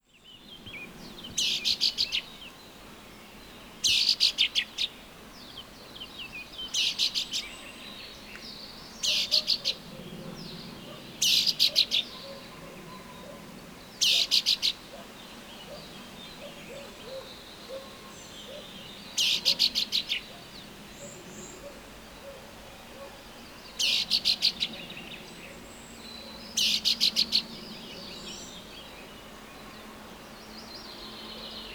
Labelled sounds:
Common Chaffinch (Fringilla coelebs)
- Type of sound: call
- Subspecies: moreletti
- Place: Furnas, São Miguel, Açores, Portugal
- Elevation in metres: 260
- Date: 2015-07-07 10:30
- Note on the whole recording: Same bird as XC263269